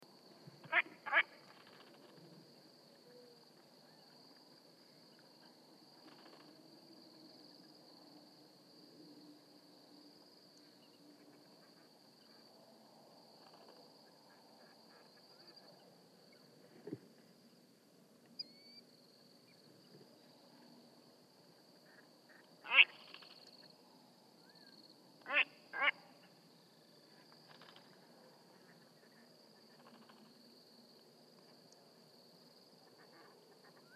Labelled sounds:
White-faced Ibis (Plegadis chihi)
- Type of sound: call
- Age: adult
- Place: Whitewater Draw WA, near McNeal, Cochise Co, Arizona, United States
- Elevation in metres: 1200
- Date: 2020-03-31 17:28
- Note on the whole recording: about 20 calling occasionally while foraging, jumping up and departing at the end with more calls after 1:58